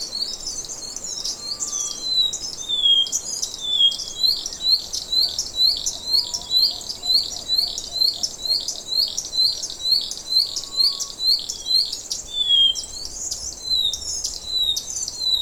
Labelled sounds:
Giant White-eye (Megazosterops palauensis)
- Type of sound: song